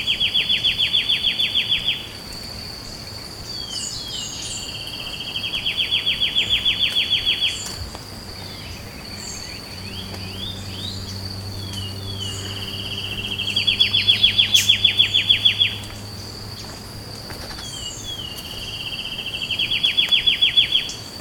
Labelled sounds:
Riverbank Warbler (Myiothlypis rivularis)
- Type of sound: song